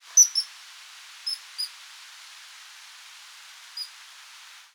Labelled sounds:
Common Kingfisher (Alcedo atthis)
- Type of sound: flight call
- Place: Reinse, Saarde Parish, Pärnu maakond, Estonia
- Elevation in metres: 50
- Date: 2023-09-25 10:00